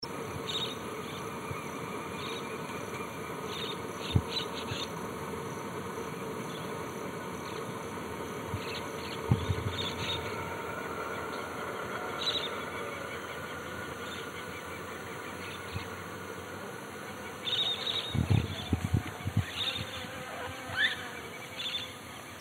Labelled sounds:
Brown-backed Parrotlet (Touit melanonotus)
- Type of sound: flight call
- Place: Rio Preto, Itanhaém, São Paulo State, Brazil
- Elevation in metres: 10
- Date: 2012-03-12 06:45